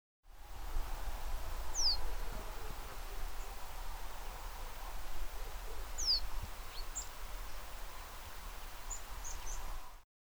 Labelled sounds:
Common Reed Bunting (Emberiza schoeniclus)
- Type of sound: flight call
- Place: Gmina Dzierzgowo, Mława County, Masovian Voivodeship, Poland
- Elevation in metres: 140
- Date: 2019-10-03 09:30